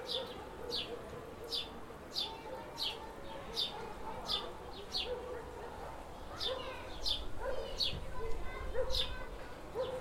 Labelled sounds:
House Sparrow (Passer domesticus)
- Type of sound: call